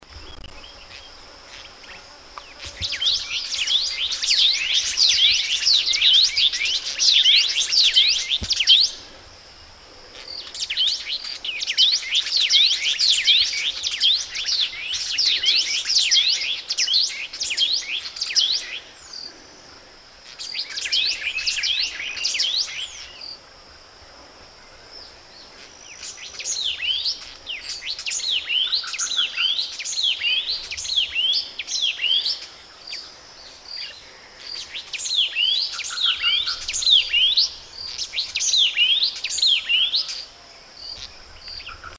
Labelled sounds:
Chubb's Cisticola (Cisticola chubbi)
- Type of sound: song
- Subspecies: discolor
- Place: Mount Cameroon, Cameroon
- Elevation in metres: 1000
- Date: 2012-03-27
- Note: several birds moving through farmbush scrub